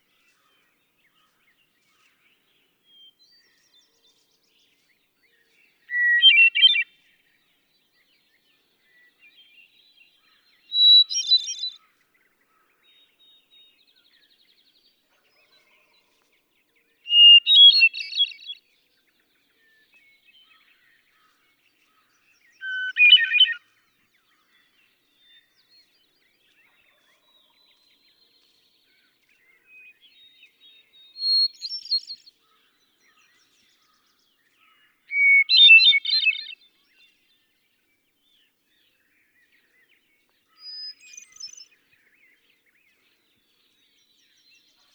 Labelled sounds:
Hermit Thrush (Catharus guttatus)
- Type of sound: song